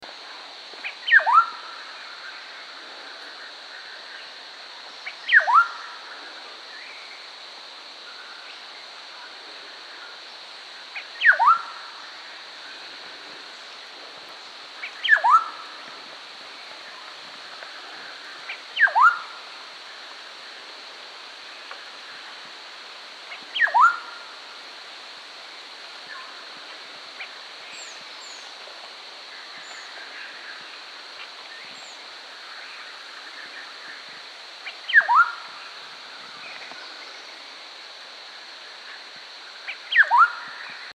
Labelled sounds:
Green-headed Oriole (Oriolus chlorocephalus)
- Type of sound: song
- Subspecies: amani
- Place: Amani Mountain Reserve, Tanga, Tanzania
- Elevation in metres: 1100
- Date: 2017-10-16 10:34